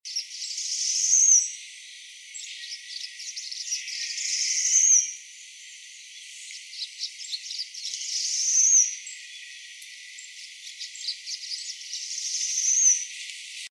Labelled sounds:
Blue-and-white Swallow (Pygochelidon cyanoleuca)
- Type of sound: song
- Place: Piamonte, Piamonte, Cauca, Colombia
- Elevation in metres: 320
- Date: 2021-06-09 06:00